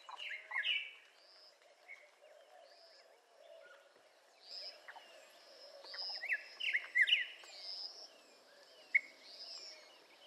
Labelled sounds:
Yellow-billed Cuckoo (Coccyzus americanus)